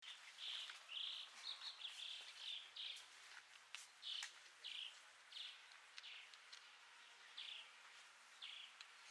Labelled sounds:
Grey-breasted Martin (Progne chalybea)
- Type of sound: song
- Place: San Bernardo Del Viento, Córdoba, Colombia
- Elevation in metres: 3
- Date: 2016-05-07 13:00
- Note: Singing from a perch near a bridge. Recording edited for clarity